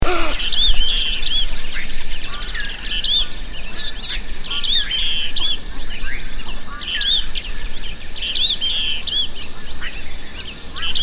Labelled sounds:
Yellow-bellied Elaenia (Elaenia flavogaster)
- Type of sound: dawn song
- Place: Reserva Ecológica de Guapi Açu (REGUA), RJ, Brazil
- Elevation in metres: 30
- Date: 2014-10-13 05:10
- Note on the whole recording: Extended cut of apparent dawn song from bird in short-stature treetop along main wetlands trail at first light. Signal amplified a few dB. Much concomitant dawn chorus and ambient sound